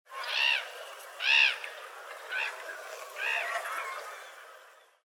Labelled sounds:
Black-headed Gull (Chroicocephalus ridibundus)
- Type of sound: call
- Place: Ouddorp, Goeree-Overflakkee, Zuid-Holland, Netherlands
- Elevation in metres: 0
- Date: 2019-08-04 08:30